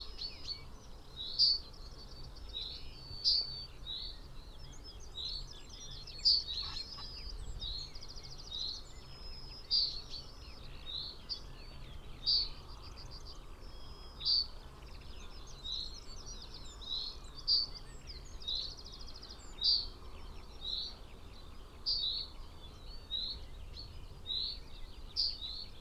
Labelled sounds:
Yellowhammer (Emberiza citrinella)
- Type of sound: call
- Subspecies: citrinella
- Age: adult
- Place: Ryedale District (near West Lutton), North Yorkshire, England, United Kingdom
- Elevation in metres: 100
- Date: 2021-06-29 06:44
- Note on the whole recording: Yellowhammer call ... xlr SASS on tripod to Zoom H5 ... not edited ... background noise